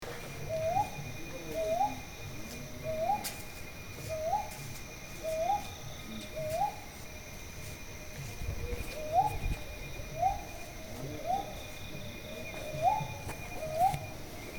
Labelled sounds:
Brown Hawk-Owl (Ninox scutulata)
- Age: adult
- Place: Tesia Camp, Bogoli, Lakhimpur District, Assam, India
- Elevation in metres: 140
- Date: 2024-03-14 22:54